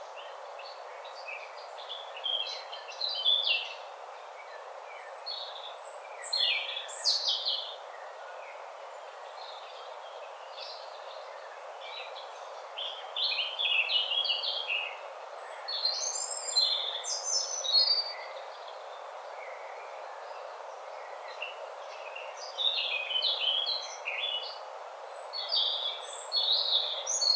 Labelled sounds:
European Robin (Erithacus rubecula)
- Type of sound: song